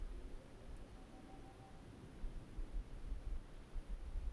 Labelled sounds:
Boreal Owl (Aegolius funereus)
- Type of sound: song
- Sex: male
- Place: Gmina Czarny Bór (near Stare Bogaczowice), Powiat wałbrzyski, Dolnośląskie, Poland
- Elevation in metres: 650
- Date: 2021-04-22 22:00
- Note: The recording was not modified. Habitat difficult to determine due to the considerable distance from the bird. Probably a spruce forest